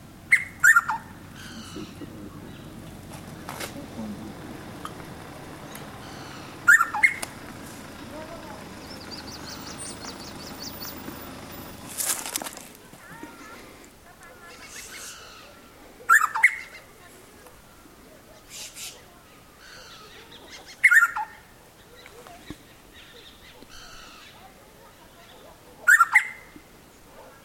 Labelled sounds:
Rusty-cheeked Scimitar Babbler (Erythrogenys erythrogenys)
- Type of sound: song